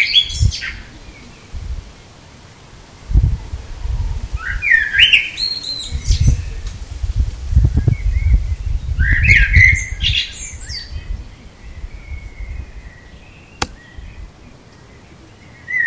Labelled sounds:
Common Blackbird (Turdus merula)
- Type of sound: song